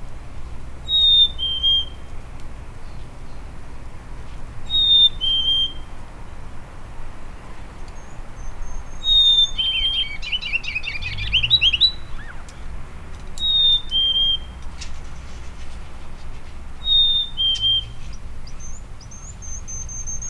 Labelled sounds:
Black-capped Chickadee (Poecile atricapillus)
- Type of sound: song